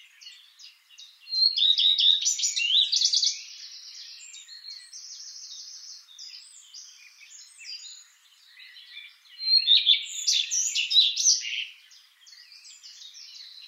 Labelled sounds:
Common Redstart (Phoenicurus phoenicurus)
- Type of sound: song